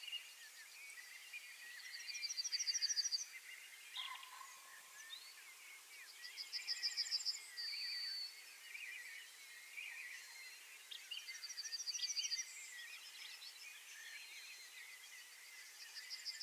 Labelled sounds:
Yellowhammer (Emberiza citrinella)
- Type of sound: song